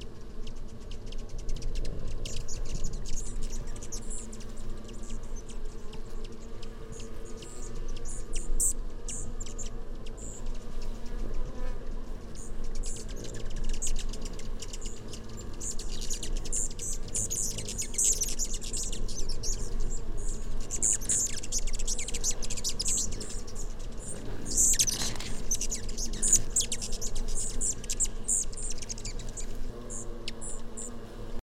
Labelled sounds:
Rufous Hummingbird (Selasphorus rufus)